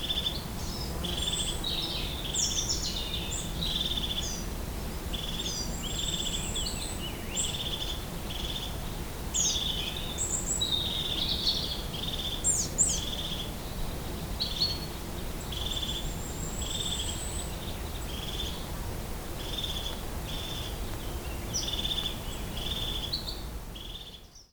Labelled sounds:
European Crested Tit (Lophophanes cristatus)
- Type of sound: alarm call